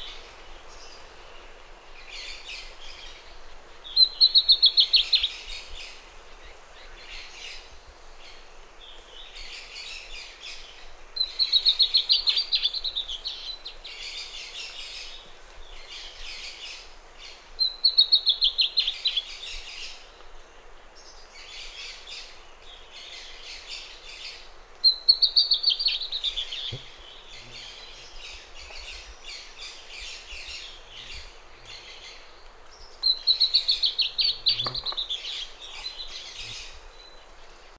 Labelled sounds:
Bertoni's Antbird (Drymophila rubricollis)
- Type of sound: song